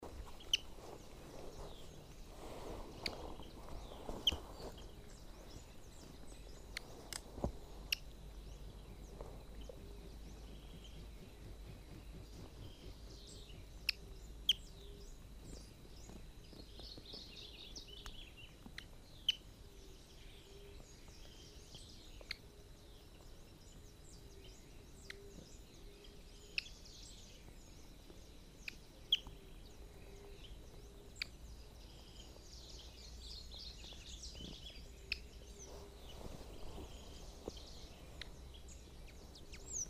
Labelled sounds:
Pearly-vented Tody-Tyrant (Hemitriccus margaritaceiventer)
- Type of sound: call
- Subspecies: margaritaceiventer
- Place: Salta: Vaqueros, 1400 m, Argentina
- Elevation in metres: 1400
- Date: 2015-10-28 06:42